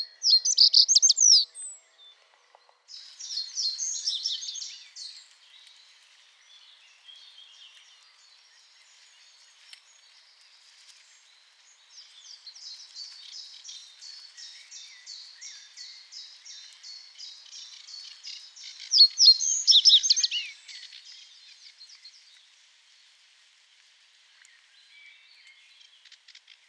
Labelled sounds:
Common Reed Bunting (Emberiza schoeniclus)
- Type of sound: song